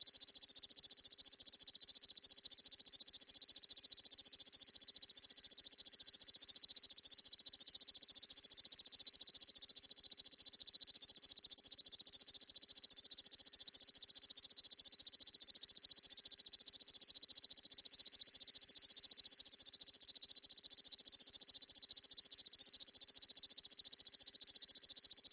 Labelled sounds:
River Warbler (Locustella fluviatilis)
- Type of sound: song